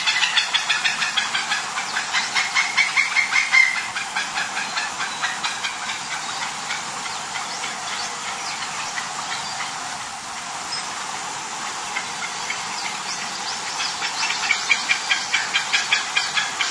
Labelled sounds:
Grey-cowled Wood Rail (Aramides cajaneus)
- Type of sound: call